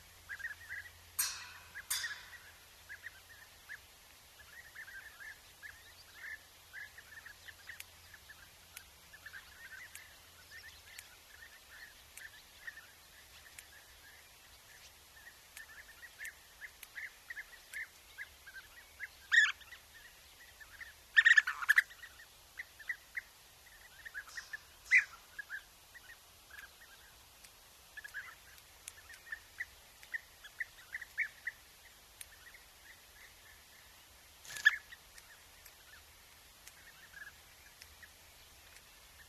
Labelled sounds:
European Bee-eater (Merops apiaster)